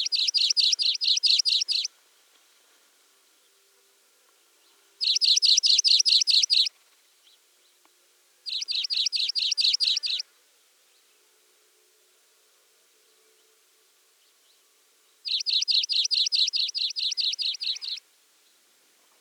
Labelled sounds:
Richard's Pipit (Anthus richardi)
- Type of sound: song